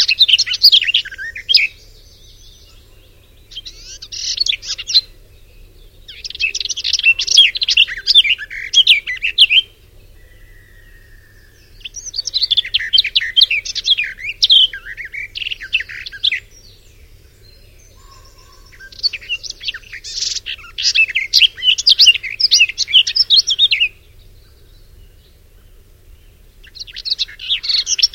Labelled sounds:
Garden Warbler (Sylvia borin)
- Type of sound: song